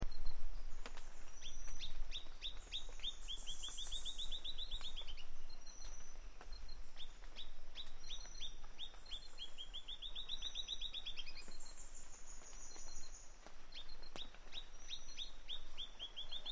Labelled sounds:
Scaly-throated Leaftosser (Sclerurus guatemalensis)
- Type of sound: song
- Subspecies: salvini
- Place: Rio Silanche, Pedro Vicente Maldonado, Pichincha, Ecuador
- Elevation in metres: 600
- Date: 2009-10-24 07:30